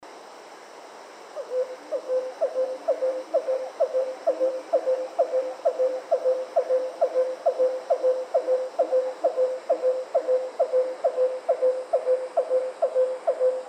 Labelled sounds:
Golden-whiskered Barbet (Psilopogon chrysopogon)
- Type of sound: song
- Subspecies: laetus
- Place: Base of Old road to Fraser's Hill. The Gap, Pahang, Malaysia
- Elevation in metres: 1000
- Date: 2019-02-28 09:45